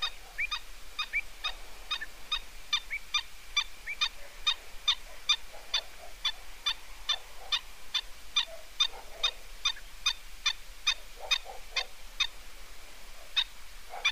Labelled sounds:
Black-winged Stilt (Himantopus himantopus)
- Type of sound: call